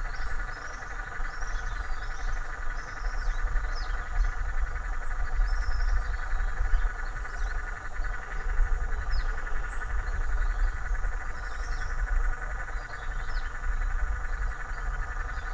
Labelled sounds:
Greater Ani (Crotophaga major)
- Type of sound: song